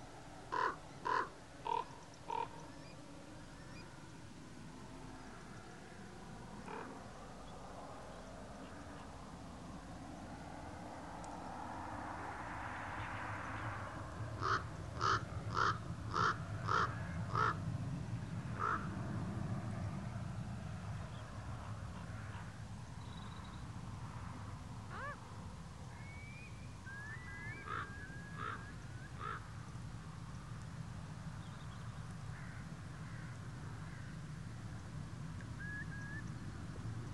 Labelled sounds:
Northern Raven (Corvus corax)
- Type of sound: flight call